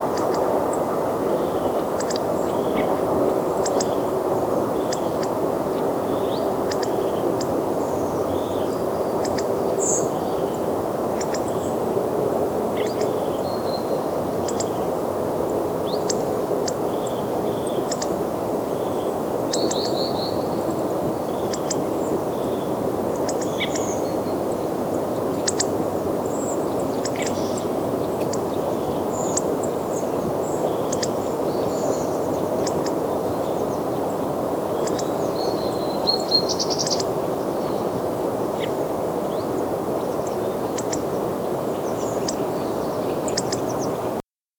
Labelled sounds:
Hawfinch (Coccothraustes coccothraustes)
- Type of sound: alarm call
- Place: Augsburg, Siebentischwald, Siebenbrunner Quellflur (north), Germany
- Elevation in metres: 500
- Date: 2012-10-18
- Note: The bird was sitting in a bush 70 cm above ground. - At the edge of a little open erea in mixed forest